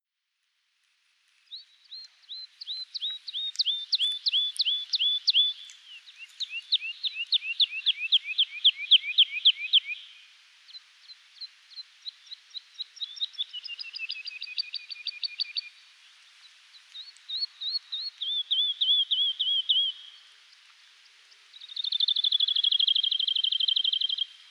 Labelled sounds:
Woodlark (Lullula arborea)
- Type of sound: song
- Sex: male
- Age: adult
- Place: Deelen, Ede, Gelderland, Netherlands
- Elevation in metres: 80
- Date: 2018-03-19 12:25